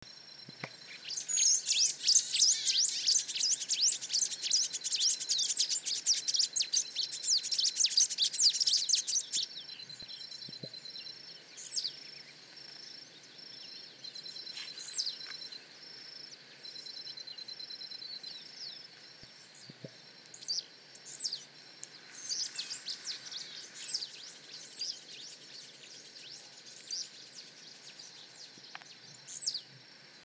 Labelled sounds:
Cinereous Warbling Finch (Microspingus cinereus)
- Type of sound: song
- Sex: female, male
- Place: Caconde, São Paulo, Brazil
- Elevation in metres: 900
- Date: 2020-02-07 09:30
- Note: FCF 2804